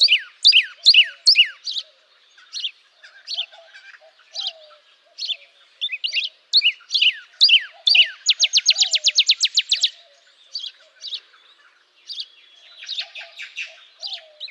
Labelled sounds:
Northern Cardinal (Cardinalis cardinalis)